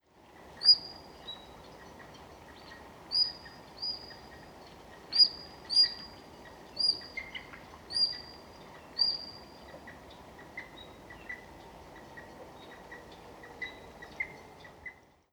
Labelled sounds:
Common Chiffchaff (Phylloscopus collybita)
- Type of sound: call
- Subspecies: tristis
- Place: Bådahällan, Umeå Municipality, Västerbotten County, Sweden
- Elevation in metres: 0
- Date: 2022-12-07 08:00
- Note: Passive recording at Bothnian Bay shoreline. Unceratin about call at 02:60 s